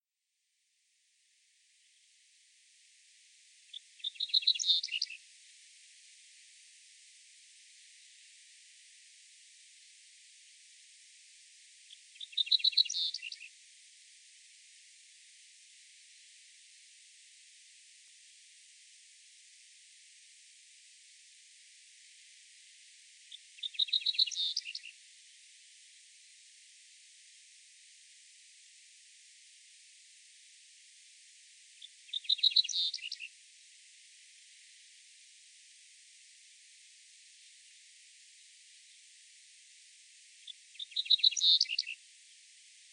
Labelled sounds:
Cinereous Bunting (Emberiza cineracea)
- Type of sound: song
- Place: Lesvos, Northern Aegean, Egeo, Greece
- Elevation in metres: 460
- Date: 2016-05-18 12:30